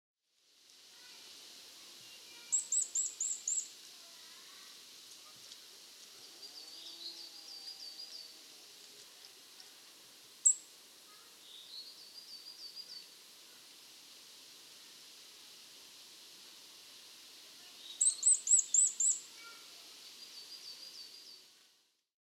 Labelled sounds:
Eurasian Nuthatch (Sitta europaea)
- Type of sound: call
- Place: Karuizawa forest, Nagano Prefecture, Japan
- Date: 2015-05-17 15:00